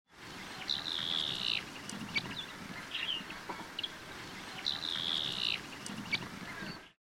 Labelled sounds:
Croaking Cisticola (Cisticola natalensis)
- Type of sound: song
- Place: South of Yabello, Ethiopia
- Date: 2015-12-15 15:00